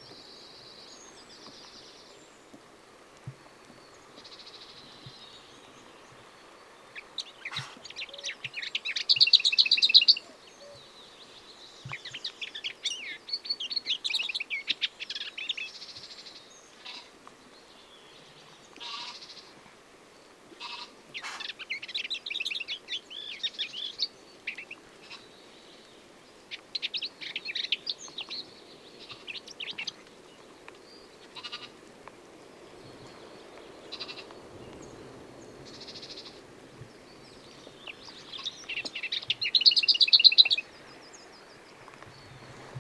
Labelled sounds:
Lesser Whitethroat (Curruca curruca)